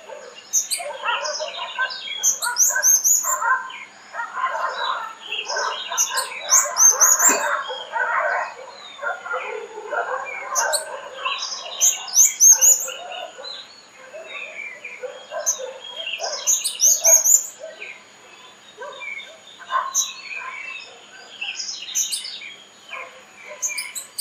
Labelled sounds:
Crowned Slaty Flycatcher (Griseotyrannus aurantioatrocristatus)
- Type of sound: song